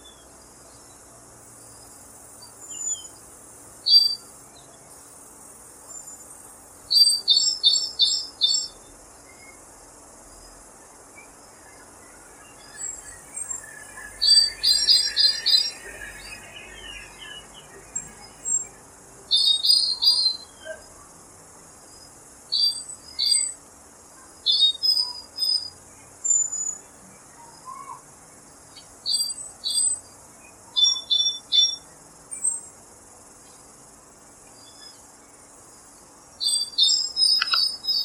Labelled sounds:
Blacksmith Thrush (Turdus subalaris)
- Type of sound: song